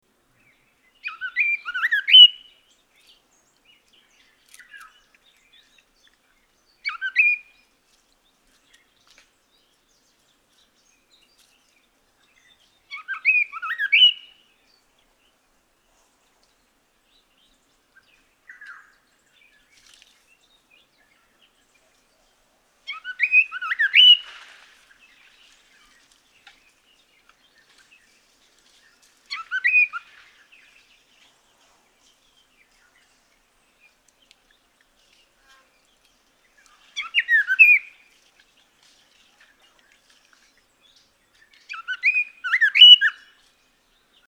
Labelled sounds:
African Hill Babbler (Sylvia abyssinica)
- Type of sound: song
- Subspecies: abyssinica
- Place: Harenna Forest, Ethiopia
- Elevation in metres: 4000
- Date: 2015-01-02 09:15
- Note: song from an unseen bird perched fairly low in dense growth along a road through primary forest